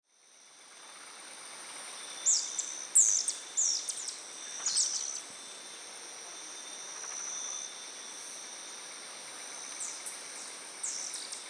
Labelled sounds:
Band-rumped Swift (Chaetura spinicaudus)
- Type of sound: flight call
- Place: Régina, Montagne tortue, French Guiana
- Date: 2010-09-14